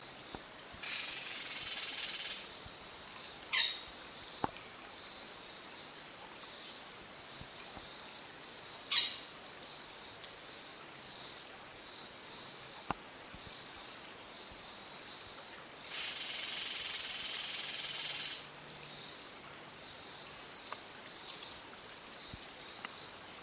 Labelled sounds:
Altamira Oriole (Icterus gularis)
- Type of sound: call
- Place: Finca Las Pilas, El Sauce, León, Nicaragua
- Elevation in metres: 200
- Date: 2014-10-07 16:30